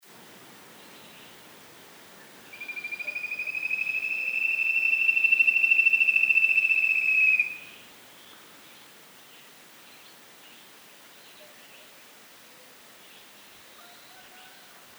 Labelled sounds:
Spot-backed Antshrike (Hypoedaleus guttatus)
- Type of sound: song
- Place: Atibaia, SP. Sítio dos Raboulis, Brazil
- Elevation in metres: 800
- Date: 1999-12-04 12:20
- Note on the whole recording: regenerated montane forest - natural song of bird in viny tangles in quite low canopy (c.12m)